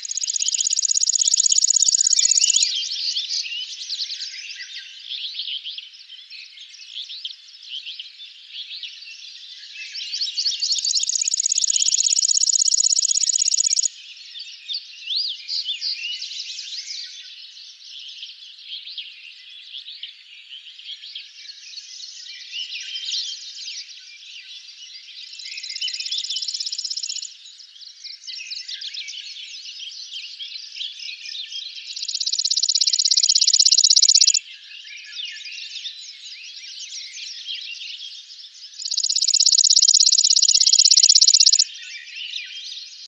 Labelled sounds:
Chipping Sparrow (Spizella passerina)
- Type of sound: song